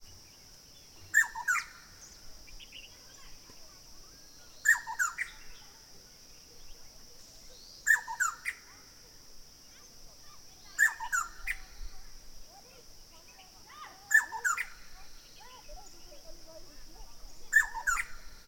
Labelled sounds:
Rusty-cheeked Scimitar Babbler (Erythrogenys erythrogenys)
- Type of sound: song
- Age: adult
- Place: Bhaunkhal, India
- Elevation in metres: 1200
- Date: 2019-11-10 08:57